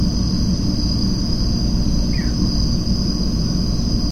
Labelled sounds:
Green Heron (Butorides virescens)
- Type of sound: flight call, nocturnal flight call
- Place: Dover, Kent County, Delaware, United States
- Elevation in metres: 10
- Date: 2016-09-02 21:30